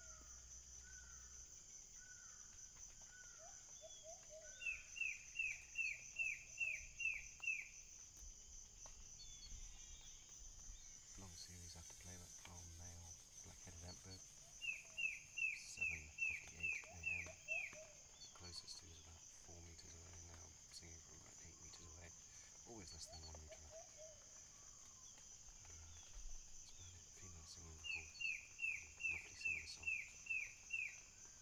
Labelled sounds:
Black-headed Antbird (Percnostola rufifrons)
- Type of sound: song